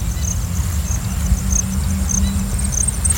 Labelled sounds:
Tricolored Munia (Lonchura malacca)
- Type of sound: call, flight call
- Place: Chennai, Kanchipuram, Tamil Nadu, India
- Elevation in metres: 0
- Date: 2019-09-22 09:00